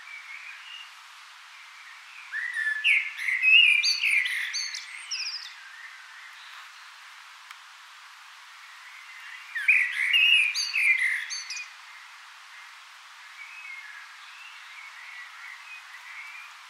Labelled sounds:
Common Blackbird (Turdus merula)
- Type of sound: song